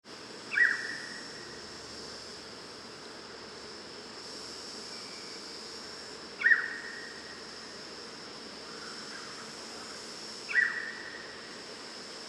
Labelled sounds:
Little Friarbird (Philemon citreogularis)
- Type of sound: call
- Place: Gulpa Forest, Deniliquin NSW, Australia
- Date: 2011-12-20 09:31